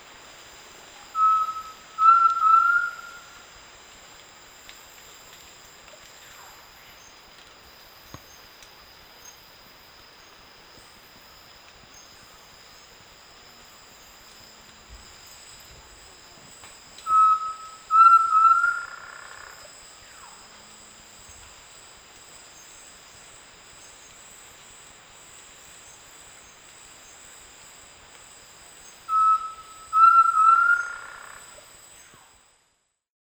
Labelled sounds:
Undulated Tinamou (Crypturellus undulatus)
- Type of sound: song